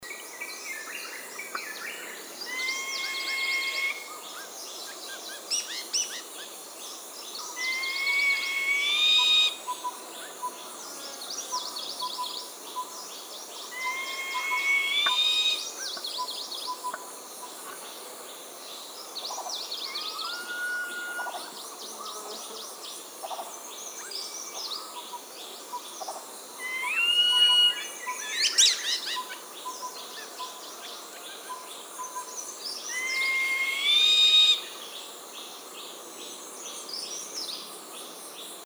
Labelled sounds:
Black Bulbul (Hypsipetes leucocephalus)
- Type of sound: call
- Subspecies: concolor
- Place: east of Ho Tuyen Lam Lake, Dalat Plateau, Lam Ha District, Lâm Đồng, Vietnam
- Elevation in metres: 1500
- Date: 2014-03-08 07:03